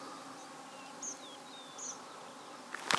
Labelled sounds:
Tree Pipit (Anthus trivialis)
- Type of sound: call, flight call
- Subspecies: trivialis
- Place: Peyia, Paphos, Cyprus
- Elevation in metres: 10
- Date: 2016-04-07 12:00